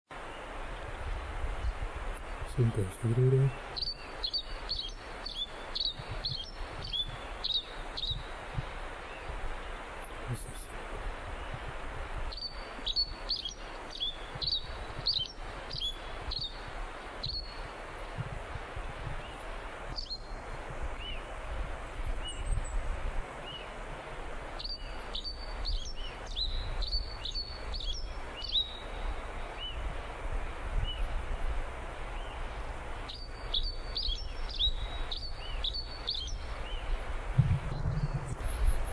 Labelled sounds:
Patagonian Sierra Finch (Phrygilus patagonicus)
- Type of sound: song
- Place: Lago Paimún, Huiliches, Neuquén, Argentina
- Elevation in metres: 950
- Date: 1999-02-05 12:00